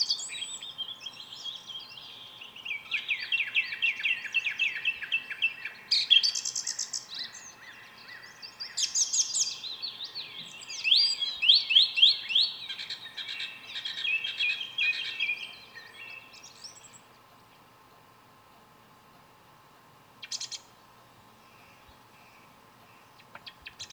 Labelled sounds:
Song Thrush (Turdus philomelos)